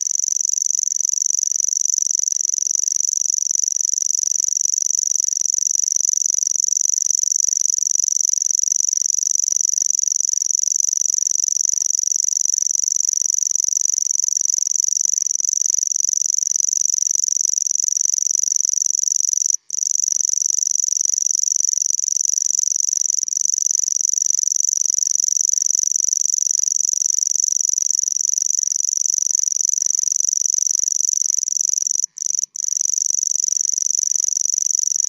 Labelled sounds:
Common Grasshopper Warbler (Locustella naevia)
- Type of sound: song